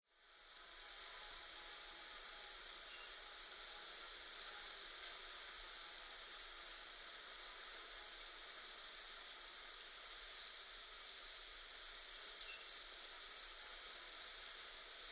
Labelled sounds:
Barred Fruiteater (Pipreola arcuata)
- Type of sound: song
- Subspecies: arcuata
- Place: Esmeraldas: Cayapachupa, Cordillera de Toisán, Cotacachi-Cayapas Ecological Reserve, Ecuador
- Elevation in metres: 3200